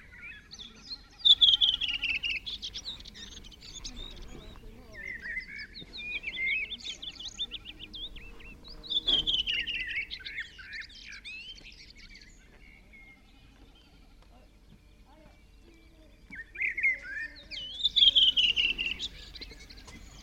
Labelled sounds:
Redwing (Turdus iliacus)
- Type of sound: song